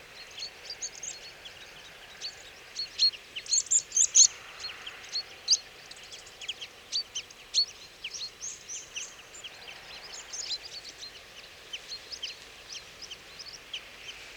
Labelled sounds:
Meadow Pipit (Anthus pratensis)
- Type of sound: flight call
- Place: Héliport CROSS Gris Nez (near Audinghen), Pas-de-Calais, Hauts-de-France, France
- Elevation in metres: 50
- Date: 2022-10-31 09:00